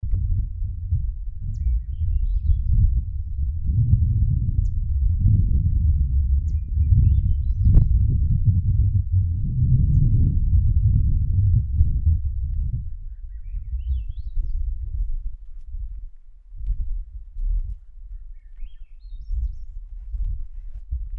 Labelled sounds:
Swainson's Thrush (Catharus ustulatus)
- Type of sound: song
- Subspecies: swainsoni
- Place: Western Brook Pond, NL, Canada
- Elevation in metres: 30
- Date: 2015-06-22 10:00
- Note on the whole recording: Windy day, with some low frequency rumble in the mic. This is the first recording of this species from Newfoundland in the xeno-canto archive